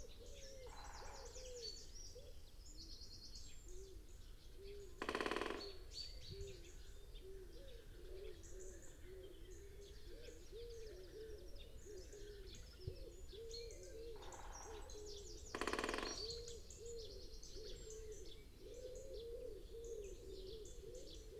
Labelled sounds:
Great Spotted Woodpecker (Dendrocopos major)
- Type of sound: drumming